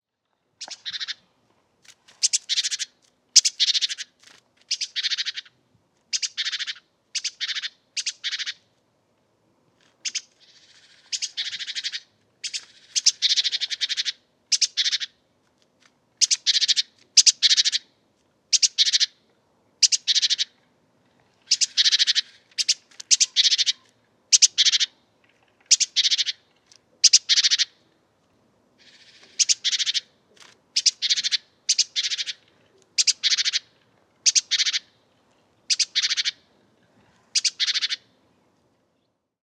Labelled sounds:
Great Tit (Parus major)
- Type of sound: alarm call
- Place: Bäcksjön, Umeå, Västerbottens län, Sweden
- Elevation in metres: 70
- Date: 2024-03-08 08:00